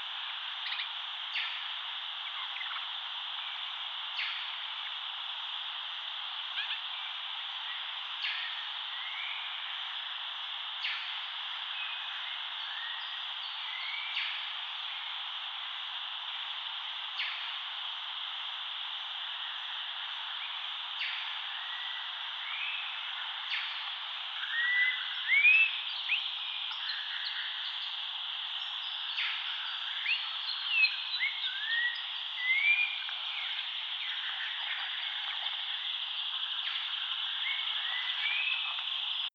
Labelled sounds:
Tanzanian Illadopsis (Illadopsis distans)